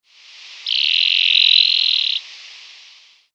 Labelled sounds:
Tufted Tit-Tyrant (Anairetes parulus)
- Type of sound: song
- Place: PN Lago Puelo, Chubut, Argentina